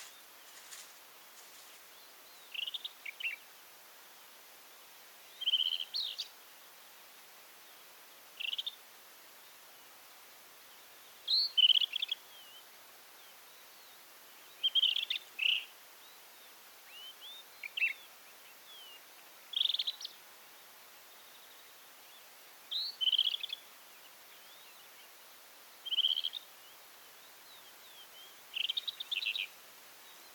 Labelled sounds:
Rufous-tailed Scrub Robin (Cercotrichas galactotes)
- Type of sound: song